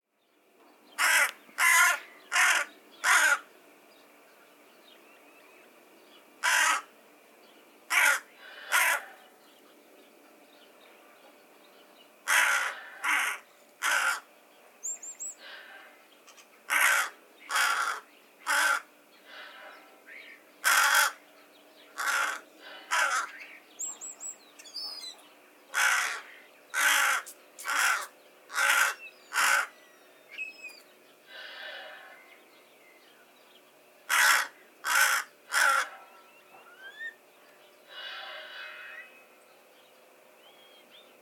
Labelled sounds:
Hooded Crow (Corvus cornix)
- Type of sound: song
- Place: Håa, Levanger, Nord-Trøndelag, Norway
- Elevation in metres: 10
- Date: 2022-03-21 17:00